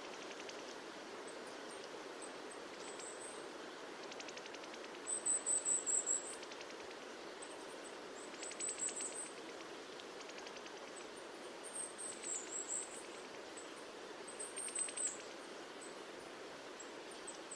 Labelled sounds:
Hazel Grouse (Tetrastes bonasia)
- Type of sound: call